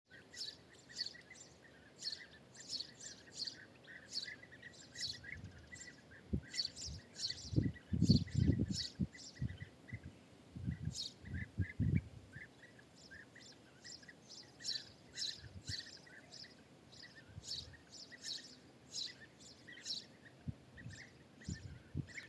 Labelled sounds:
Italian Sparrow (Passer italiae)
- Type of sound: call, duet, song
- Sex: male
- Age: adult
- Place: Rocca di Neto, Provincia di Crotone, Calabria, Italy
- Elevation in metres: 150
- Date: 2023-05-17 15:07